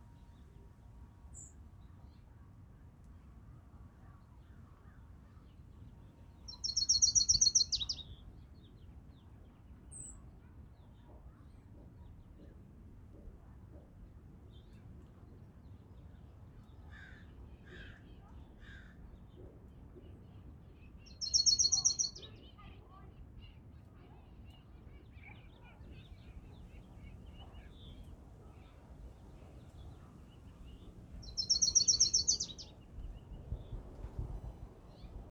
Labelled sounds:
Orange-crowned Warbler (Leiothlypis celata)
- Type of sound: song